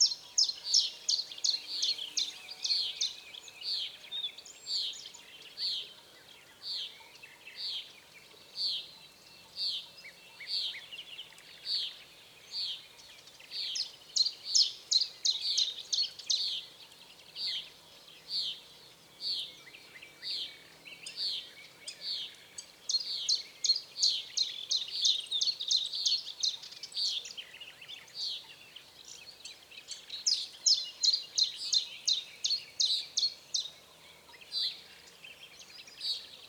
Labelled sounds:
Common Chiffchaff (Phylloscopus collybita)
- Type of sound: song